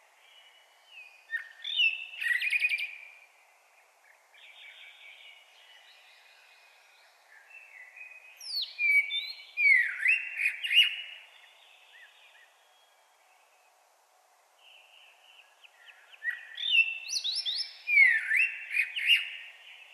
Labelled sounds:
Chinese Blackbird (Turdus mandarinus)